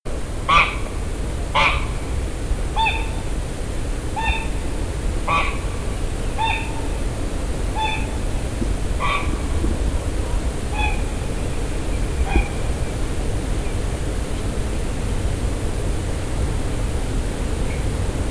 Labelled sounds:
Greylag Goose (Anser anser)
- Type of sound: call
- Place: kavel VI, Meijendel, Wassenaar, Zuid-Holland, Netherlands
- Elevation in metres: 0
- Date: 2016-03-13 11:00
- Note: A pair paddling along in the water